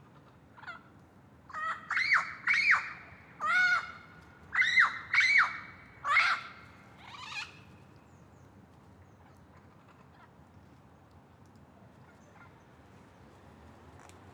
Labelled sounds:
Yellow-headed Amazon (Amazona oratrix)